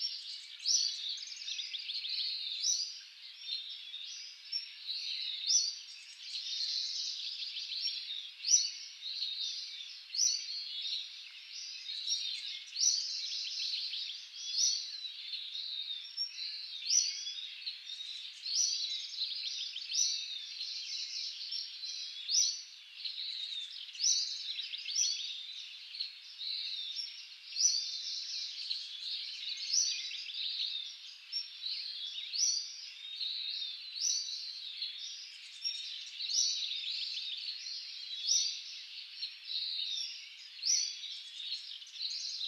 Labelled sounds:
Cordilleran Flycatcher (Empidonax occidentalis)
- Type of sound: dawn song